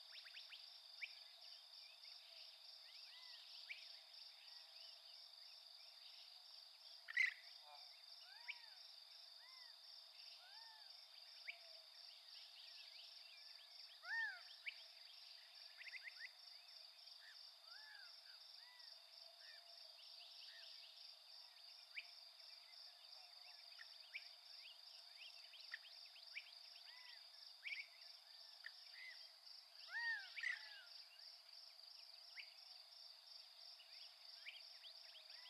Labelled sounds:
Brown-crested Flycatcher (Myiarchus tyrannulus)
- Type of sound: call